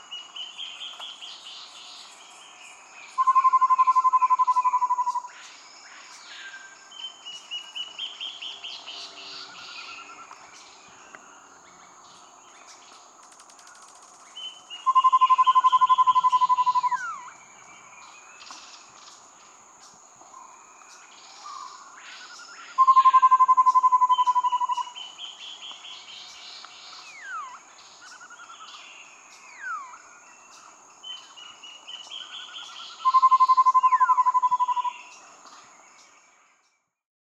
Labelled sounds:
Amazonian Pygmy Owl (Glaucidium hardyi)
- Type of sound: song